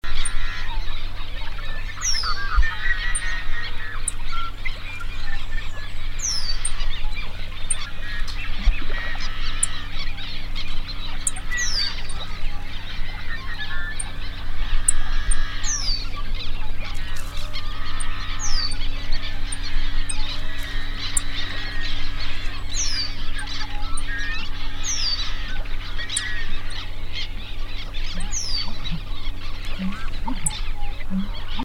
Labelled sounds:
Savannah Sparrow (Passerculus sandwichensis)
- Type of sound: call
- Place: 3 km south of Fishing Lake, SK, Canada
- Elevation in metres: 550
- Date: 2013-06-04 21:05